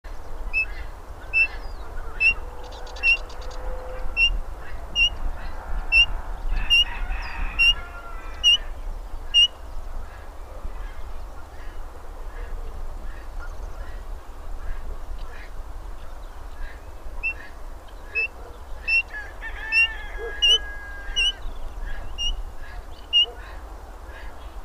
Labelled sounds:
Black-winged Kite (Elanus caeruleus)
- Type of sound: call, flight call
- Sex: female, male
- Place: espartinas, sevilla, andalucía, Spain
- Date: 2017-01-07